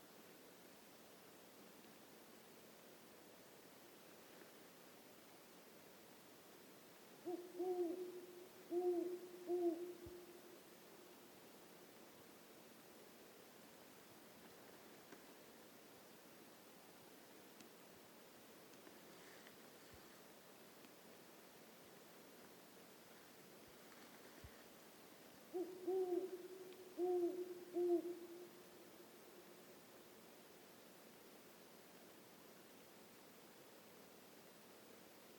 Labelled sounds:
Great Horned Owl (Bubo virginianus)
- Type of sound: song